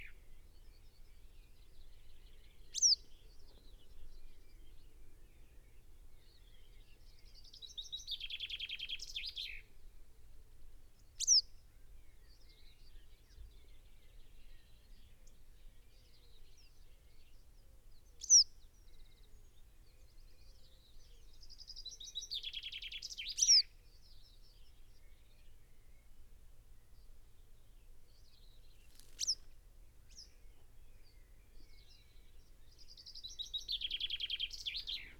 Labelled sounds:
Western Yellow Wagtail (Motacilla flava)
- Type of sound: call, flight call
- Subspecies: flavissima
- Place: Ryedale District, (near Helperthorpe), North Yorkshire, England, United Kingdom
- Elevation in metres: 80
- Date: 2019-04-30 05:56